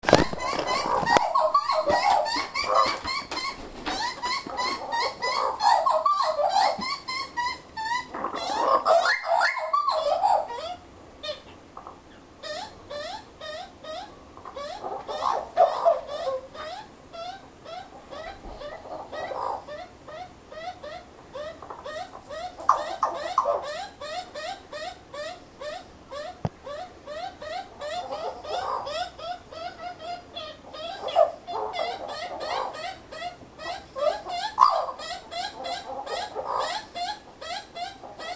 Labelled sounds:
Black Butcherbird (Melloria quoyi)
- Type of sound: begging call, call
- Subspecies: rufescens
- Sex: female, male
- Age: juvenile
- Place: Cassowary House, Kuranda, Queensland, Australia
- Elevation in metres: 360
- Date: 2013-03-14 10:30
- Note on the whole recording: Juv coming to take cheese from feeder, with two adults, the parents, close by. An odd mix of begging and seeming aggression, with the ad flying at the juv several times, it looks as if it's time for junior to move on